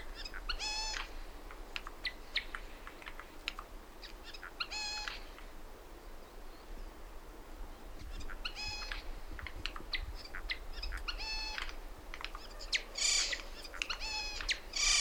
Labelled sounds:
Eurasian Jay (Garrulus glandarius)